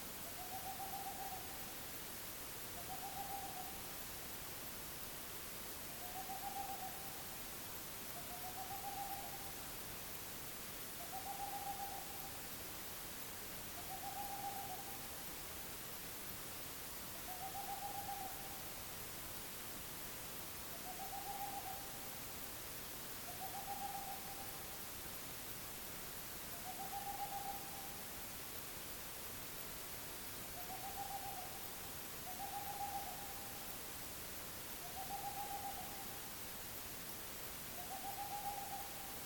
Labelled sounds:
Boreal Owl (Aegolius funereus)
- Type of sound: song